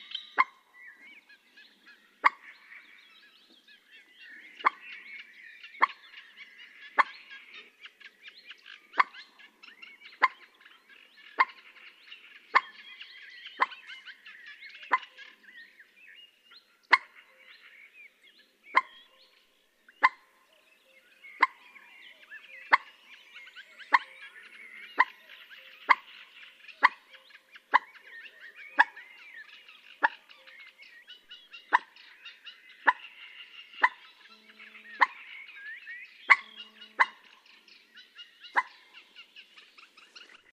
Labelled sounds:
Common Moorhen (Gallinula chloropus)
- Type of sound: song